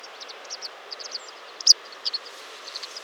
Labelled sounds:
White Wagtail (Motacilla alba)
- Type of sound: call, flight call, raspy call
- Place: Lège-Cap-Ferret, Gironde, Nouvelle-Aquitaine, France
- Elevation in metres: 10
- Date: 2019-10-22 09:00